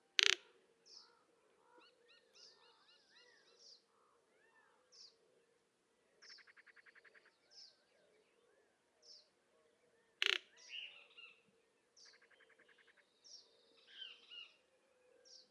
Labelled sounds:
Greater Roadrunner (Geococcyx californianus)
- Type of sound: bill rattle